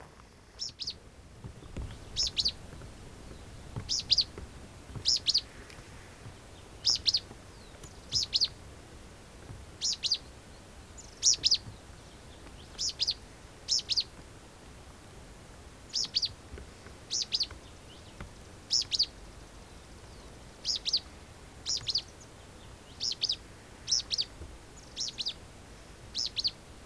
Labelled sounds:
Pale-breasted Spinetail (Synallaxis albescens)
- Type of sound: song
- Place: Mina Clavero, Córdoba, Argentina
- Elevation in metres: 900
- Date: 2021-10-09 08:30
- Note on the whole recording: Camino a la Gloria - 3kmal O del Arroyo de los Sauces